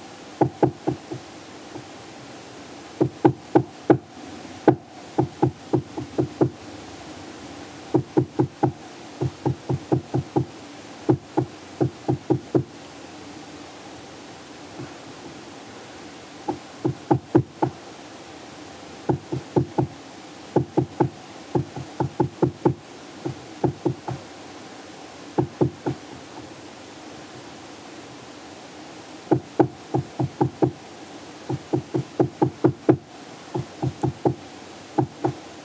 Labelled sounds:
Black Woodpecker (Dryocopus martius)
- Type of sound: drumming